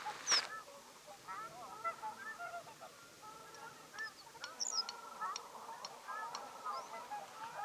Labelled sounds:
Horned Lark (Eremophila alpestris)
- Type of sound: song
- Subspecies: brandti
- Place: Tudevtei, Zavkhan, Mongolia
- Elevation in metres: 1700
- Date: 2022-09-06 19:00